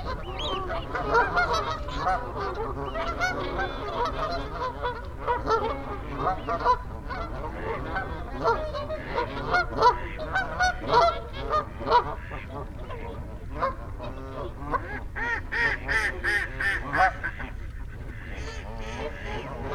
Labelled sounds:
Barnacle Goose (Branta leucopsis)
- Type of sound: call, flight call
- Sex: female, male
- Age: adult
- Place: Dumfries and Galloway, Scotland, United Kingdom
- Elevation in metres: 10
- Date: 2022-01-31 16:55
- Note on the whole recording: Barnacle goose call ... dummy head with binaural in ear Luhd mics to Olympus LS14 ... time edited extended unattended recording ... fly over starts at 01:10 ish ... compare this with XC701408 ... same event with SASS